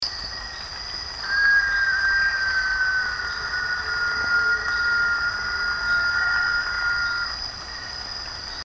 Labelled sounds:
White-winged Potoo (Nyctibius leucopterus)
- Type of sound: song
- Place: RPPN Estação Veracel, Porto Seguro, Bahia, Brazil
- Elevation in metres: 100
- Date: 2011-11-18 18:24